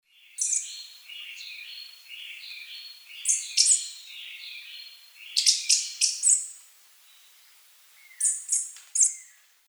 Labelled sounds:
Pale-eyed Thrush (Turdus leucops)
- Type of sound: call, calls
- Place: Napo: 'Cabañas San Isidro', 1-2 km SW Cosanga, Ecuador
- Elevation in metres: 2000
- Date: 1997-03-04